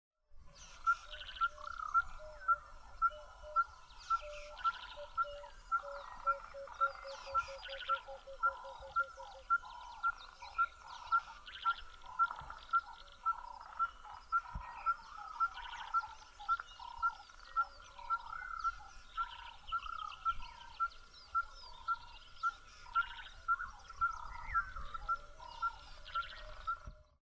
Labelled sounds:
Red-fronted Tinkerbird (Pogoniulus pusillus)
- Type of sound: song
- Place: Ikoma, Mara, Tanzania
- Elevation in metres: 1500
- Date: 2011-11-16 08:15